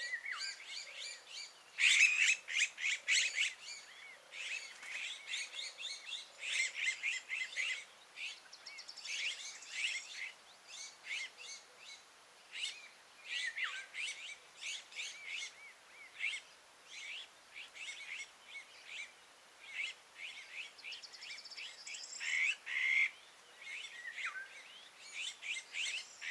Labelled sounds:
Iberian Magpie (Cyanopica cooki)